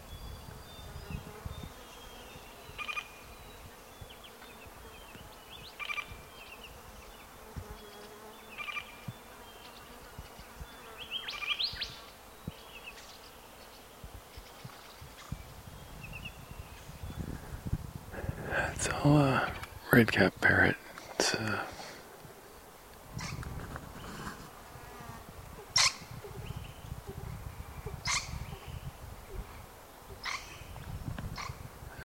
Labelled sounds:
Red-capped Parrot (Purpureicephalus spurius)